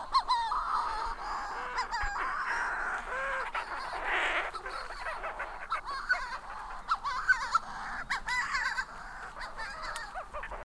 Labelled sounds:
Manx Shearwater (Puffinus puffinus)
- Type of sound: call